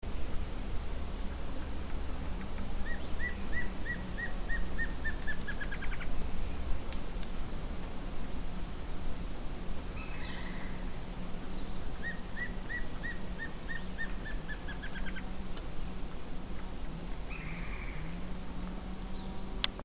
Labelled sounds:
Plain Antvireo (Dysithamnus mentalis)
- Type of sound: song
- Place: Botucatu, São Paulo, Brazil
- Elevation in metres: 850
- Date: 2016-01-04 10:00